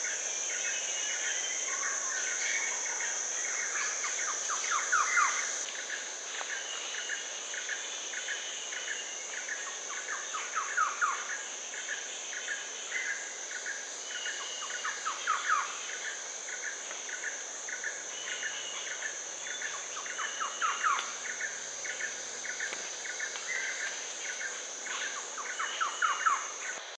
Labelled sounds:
Orange-breasted Trogon (Harpactes oreskios)
- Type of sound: song